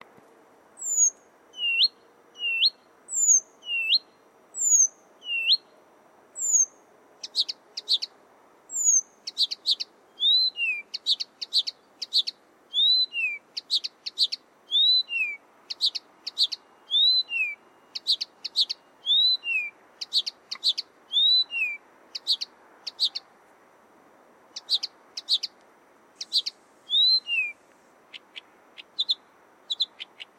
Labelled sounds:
Blyth's Reed Warbler (Acrocephalus dumetorum)
- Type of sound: song
- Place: Warszawa (near Warsaw), Warszawa, Masovian Voivodeship, Poland
- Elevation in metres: 110
- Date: 2014-06-12 01:00